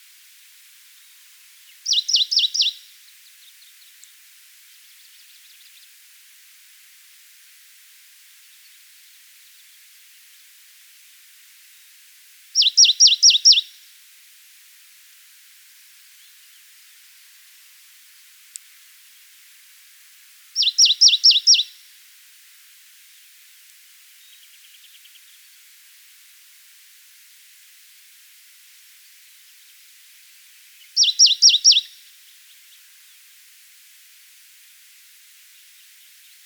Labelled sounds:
Dusky Warbler (Phylloscopus fuscatus)
- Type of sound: song